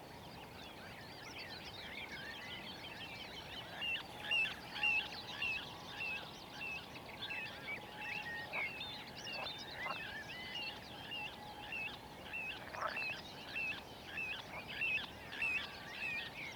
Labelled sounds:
Little Ringed Plover (Charadrius dubius)